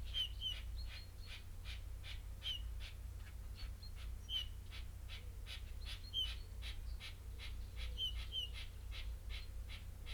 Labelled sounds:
Eurasian Bullfinch (Pyrrhula pyrrhula)
- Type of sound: call